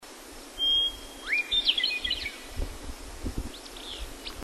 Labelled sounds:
Western Meadowlark (Sturnella neglecta)
- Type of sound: song
- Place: Savona, Thompson-Nicola, British Columbia, Canada
- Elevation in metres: 500
- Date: 2012-06-25 06:00